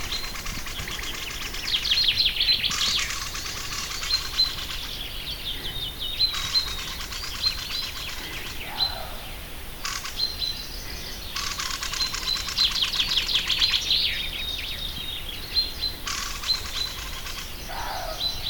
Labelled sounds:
Mistle Thrush (Turdus viscivorus)
- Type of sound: alarm call
- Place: Trento, Trentino, Trentino-Alto Adige, Italy
- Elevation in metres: 1600
- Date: 2021-06-14 05:20